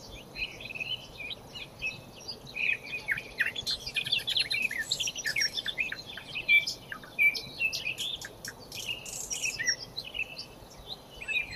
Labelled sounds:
Thrush Nightingale (Luscinia luscinia)
- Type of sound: song